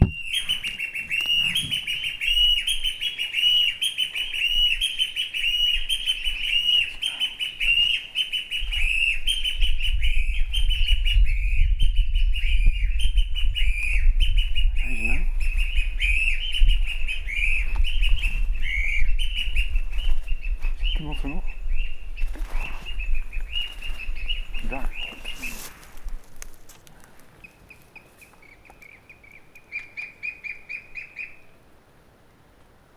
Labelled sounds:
White-breasted Mesite (Mesitornis variegatus)
- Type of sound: song
- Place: Ankarafantsika National Park, Boeny, Mahajanga Province, Madagascar
- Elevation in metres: 100
- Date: 2018-10-10 06:06